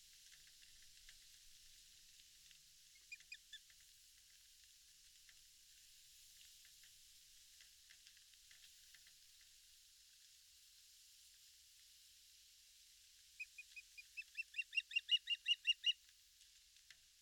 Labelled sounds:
Western Osprey (Pandion haliaetus)
- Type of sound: call